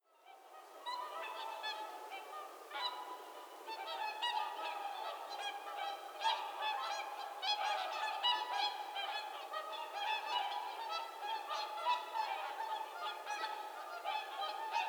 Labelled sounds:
Whooper Swan (Cygnus cygnus)
- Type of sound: alarm call, call
- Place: Gmina Milicz (near Sułów), milicki, Województwo dolnośląskie, Poland
- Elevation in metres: 100
- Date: 2019-12-27 15:05
- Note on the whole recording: About 100 birds on the field. High pass filter 350 Hz 48 dB, ZOOM H1n